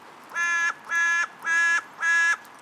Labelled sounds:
Carrion Crow (Corvus corone)
- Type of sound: alarm call
- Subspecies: corone
- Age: adult
- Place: Jardin des Plantes, Paris, Paris, Île-de-France, France
- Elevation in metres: 40
- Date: 2019-12-08 15:00
- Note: Crow calling the roost to a feeding opportunity in a public park near a major traffic intersection. Distance: <5m Equipment: Tascam DR-100mkIII + Sennheiser ME66/K6 + Rycote Super Softie Edits: -6dB high-pass filter at 600Hz